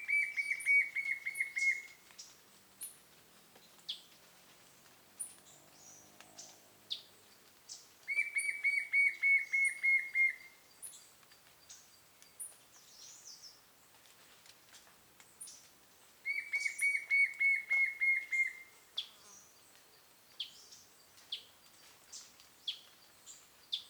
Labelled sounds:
White-shouldered Fire-eye (Pyriglena leucoptera)